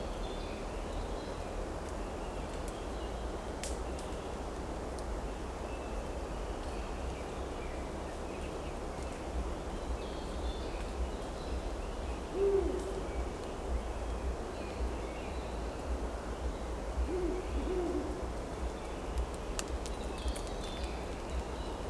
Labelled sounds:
Ural Owl (Strix uralensis)